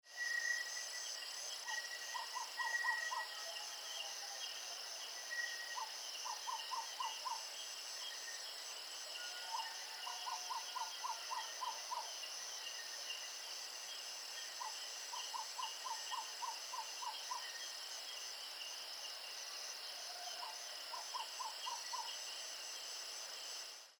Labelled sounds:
Bates's Nightjar (Caprimulgus batesi)
- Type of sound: song
- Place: Sempaya, Semuliki National Park, Bundibugyo, Western Region, Uganda
- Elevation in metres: 700
- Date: 2015-03-08 05:54
- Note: Presumably singing from a tree at mid-level. Habitat: secondary evergreen forest, grassland